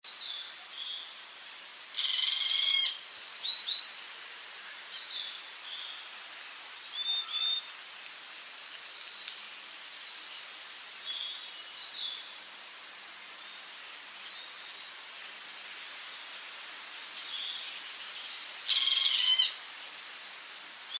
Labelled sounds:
Boat-billed Flycatcher (Megarynchus pitangua)
- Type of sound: call
- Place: Hotel El Bosque, Monteverde, Puntarenas, Costa Rica
- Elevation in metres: 1400
- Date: 2016-07-30 06:00
- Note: About 20ft away. Amplified and high pass filter using Audacity